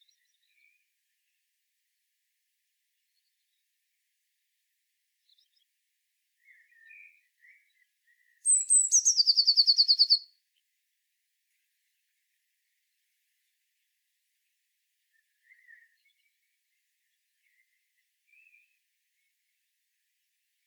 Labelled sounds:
Eurasian Blue Tit (Cyanistes caeruleus)
- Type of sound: song